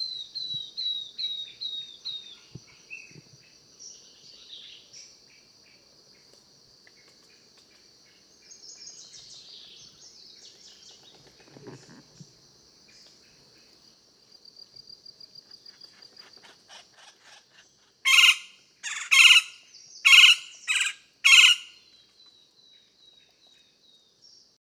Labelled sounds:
Gila Woodpecker (Melanerpes uropygialis)